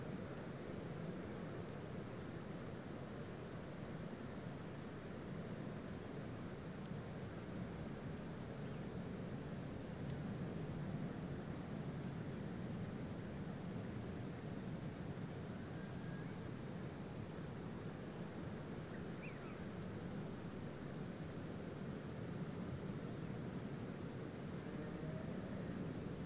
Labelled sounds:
Redwing (Turdus iliacus)
- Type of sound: nocturnal flight call
- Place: Barleycove, County Cork, Ireland
- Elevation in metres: 0
- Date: 2022-11-15 06:09
- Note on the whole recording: Part of a heavy night of redwing passage. In fact, this night at Lissagriffin saw the Irish record broken for nocmig redwing, with 3,884 calls registered between civil dusk and civil dawn